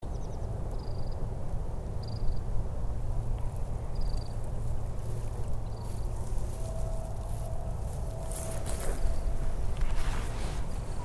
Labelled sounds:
Temminck's Stint (Calidris temminckii)
- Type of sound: flight call
- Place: Noyabrsk, Gorod Noyabr'sk, Yamalo-Nenetskiy, Russian Federation
- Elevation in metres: 90
- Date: 2018-05-31 10:30